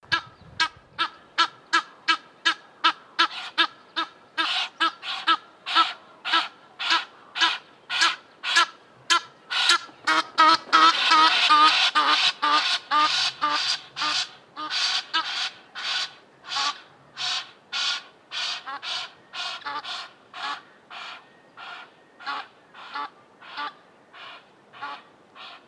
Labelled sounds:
Egyptian Goose (Alopochen aegyptiaca)
- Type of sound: duet, flight call
- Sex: female, male
- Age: adult
- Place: Aberdeen Plain, Western District, Eastern Cape, South Africa
- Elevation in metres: 460
- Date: 2020-09-27 06:30
- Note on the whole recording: A male and female circling around near their roosting tree in the early morning before sunrise. The male has the louder call while the female has the hoarse call. They circled a few times and eventually flew off to feed. No editing of this call as it was windless and ideal